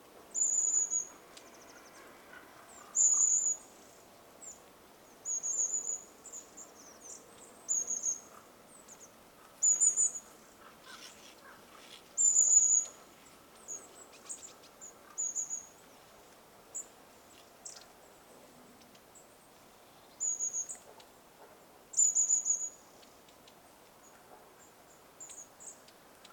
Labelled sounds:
Long-tailed Tit (Aegithalos caudatus)
- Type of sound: call
- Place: Gmina Góra (near Radosław), Góra County, Lower Silesian Voivodeship, Poland
- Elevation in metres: 80
- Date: 2022-11-09 14:34
- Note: Small willow tree group with dense shrubs located in a large meadows complex in a small river valley. Group of ca. 10 foraging birds